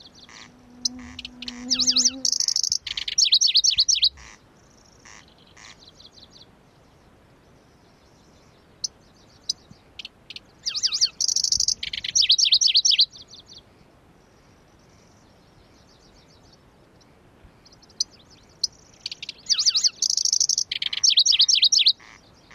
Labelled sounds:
Pallas's Grasshopper Warbler (Helopsaltes certhiola)
- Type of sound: song